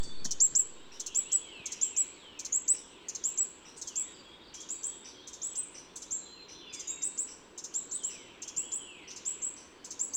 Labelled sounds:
Fire-breasted Flowerpecker (Dicaeum ignipectus)
- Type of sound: call
- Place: Lalashan, Taiwan
- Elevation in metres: 1500
- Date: 2021-04-07 07:00